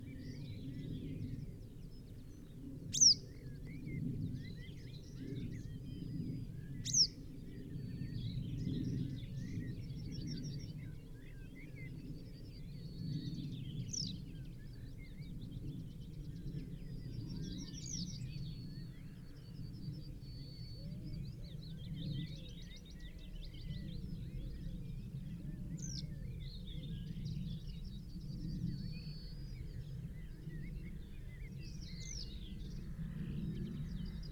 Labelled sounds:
Western Yellow Wagtail (Motacilla flava)
- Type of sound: call, flight call
- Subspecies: flavissima
- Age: adult
- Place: Ryedale District, (near Helperthorpe), North Yorkshire, England, United Kingdom
- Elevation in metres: 80
- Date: 2019-06-07 06:38